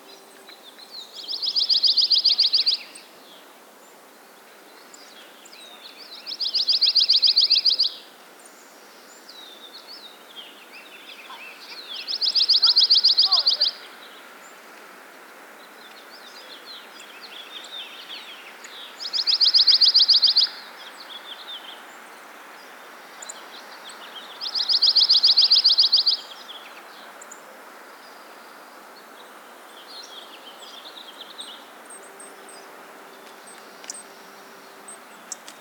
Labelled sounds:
Dark-eyed Junco (Junco hyemalis)
- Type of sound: song